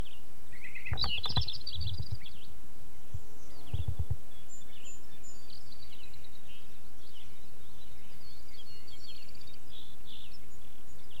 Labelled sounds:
Lincoln's Sparrow (Melospiza lincolnii)
- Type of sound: song
- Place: Anderson Road Bog, Canada
- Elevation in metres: 20
- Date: 2020-07-10 08:14